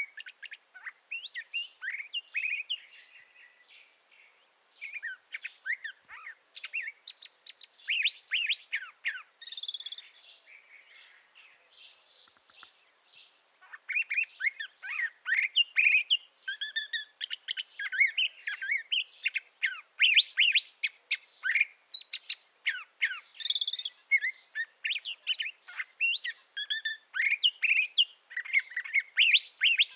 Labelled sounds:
Curve-billed Thrasher (Toxostoma curvirostre)
- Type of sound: song